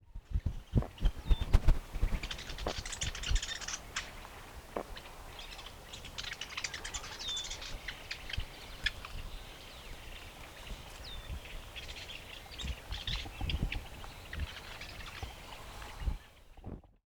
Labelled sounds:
Marsh Wren (Cistothorus palustris)
- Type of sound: call
- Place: Monte Vista NWR, Rio Grande Co., Colorado, United States
- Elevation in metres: 2300
- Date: 2022-07-23 6:15